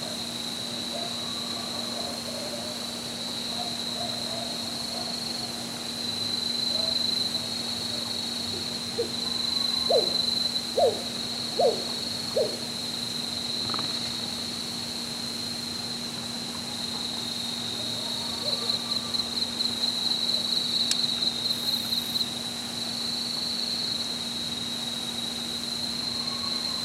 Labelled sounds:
Mottled Owl (Strix virgata)